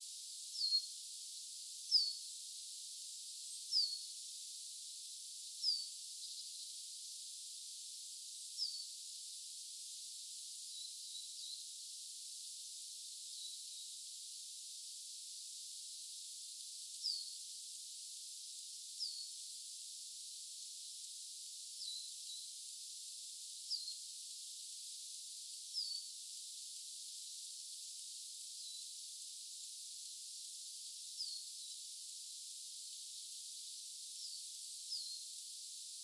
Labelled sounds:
Coal Tit (Periparus ater)
- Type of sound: call
- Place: Siebentischwald, Augsburg, Bavarian Swabia, Bavaria, Germany
- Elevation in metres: 500
- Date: 2015-01-07 12:00